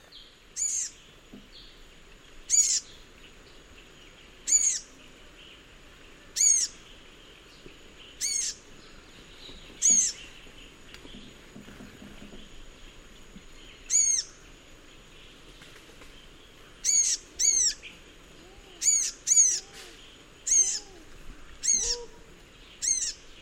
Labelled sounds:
Humblot's Sunbird (Cinnyris humbloti)
- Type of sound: call
- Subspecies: mohelicus
- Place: Ouallah 1, Nioumachoua, Mohéli, Comoros
- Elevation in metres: 40
- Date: 2017-10-12 15:00